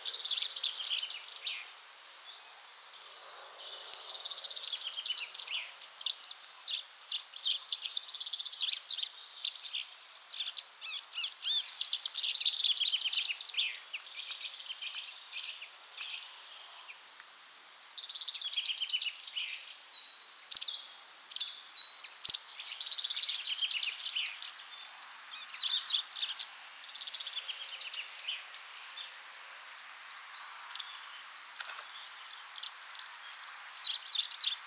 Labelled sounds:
White Wagtail (Motacilla alba)